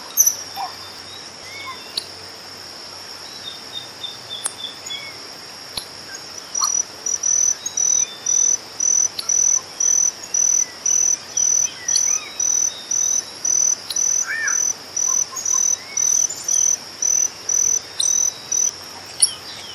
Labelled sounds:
White-headed Marsh Tyrant (Arundinicola leucocephala)
- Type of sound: call
- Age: adult
- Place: Firminópolis, Goiás, Brazil
- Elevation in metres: 600
- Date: 2022-03-18 6:46